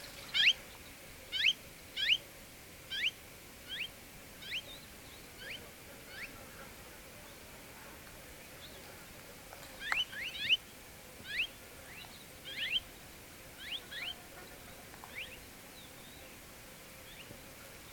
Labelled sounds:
Crested Lark (Galerida cristata)
- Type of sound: call
- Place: Arrondissement d'Arles (near Saint-Martin-de-Crau), Bouches-du-Rhône, Provence-Alpes-Côte d'Azur, France
- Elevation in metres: 20
- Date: 2021-08-03 12:30